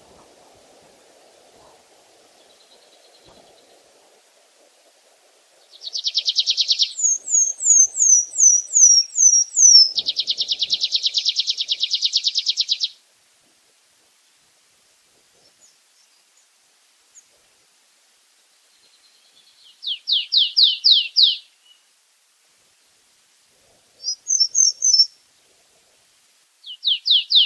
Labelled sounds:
Tree Pipit (Anthus trivialis)
- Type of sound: song